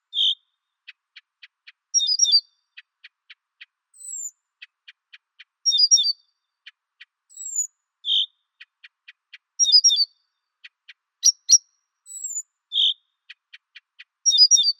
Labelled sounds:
Blyth's Reed Warbler (Acrocephalus dumetorum)
- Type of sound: song